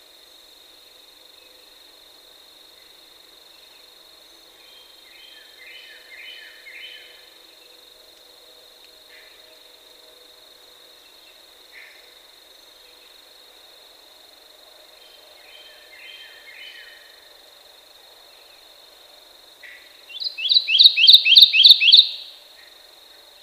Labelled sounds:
Kentucky Warbler (Geothlypis formosa)
- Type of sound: song